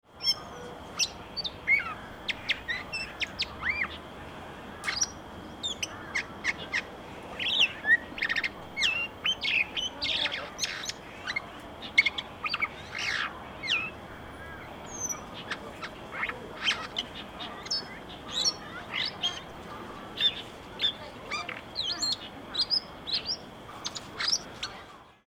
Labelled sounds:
Crested Myna (Acridotheres cristatellus)
- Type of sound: call, song
- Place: Tiantan Park, Beijing, China
- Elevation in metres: 50
- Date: 2021-12-19 9:00